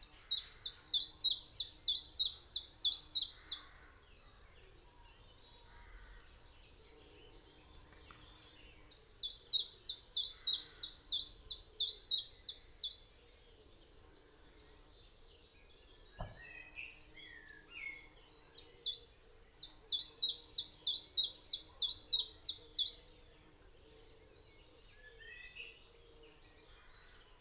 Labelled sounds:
Common Chiffchaff (Phylloscopus collybita)
- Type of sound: song